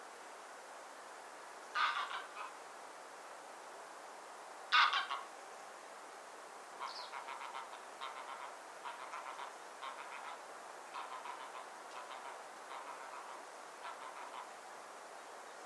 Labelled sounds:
Greylag Goose (Anser anser)
- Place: Arrondissement de la Rochelle (near Saint-Martin-de-Ré), Charente-Maritime, Nouvelle-Aquitaine, France
- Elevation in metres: 10
- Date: 2021-10-16 06:00